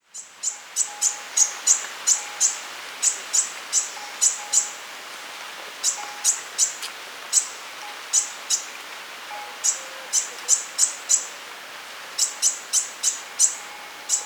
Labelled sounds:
Black-throated Sunbird (Aethopyga saturata)
- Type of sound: call
- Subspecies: petersi
- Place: Phu Chi Dao, Wiang Kaen District, Chiang Rai, Thailand
- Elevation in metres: 1500
- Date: 2022-12-10 14:19